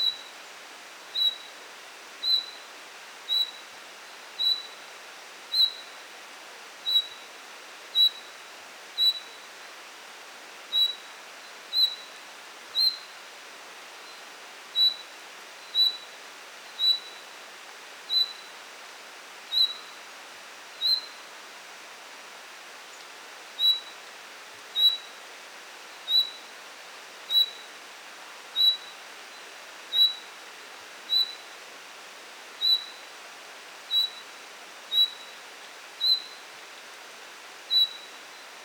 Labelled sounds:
Common Chaffinch (Fringilla coelebs)
- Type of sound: call